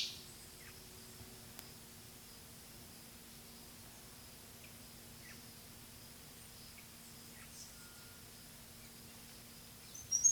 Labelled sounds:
Flavescent Warbler (Myiothlypis flaveola)
- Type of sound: song